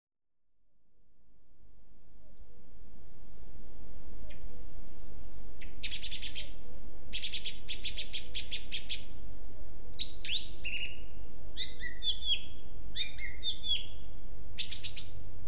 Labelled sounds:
Song Thrush (Turdus philomelos)
- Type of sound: song
- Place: Saint-Vincent, Aosta Valley, Aosta, Italy
- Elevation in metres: 1600
- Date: 2021-05-04 21:00
- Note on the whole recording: Recorded using Wildlife Acoustics SM4